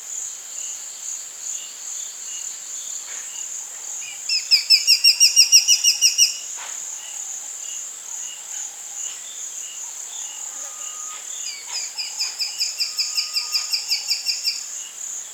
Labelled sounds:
Little Sparrowhawk (Accipiter minullus)
- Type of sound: call